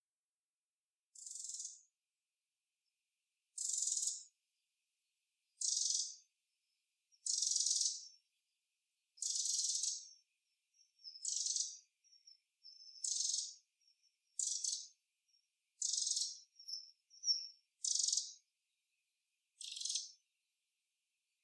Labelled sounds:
Eurasian Wren (Troglodytes troglodytes)
- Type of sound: call, song
- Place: Essen-Werden, Ruhrgebiet, Nordrhein-Westfalen, Germany
- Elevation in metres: 90
- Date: 2015-09-18 06:50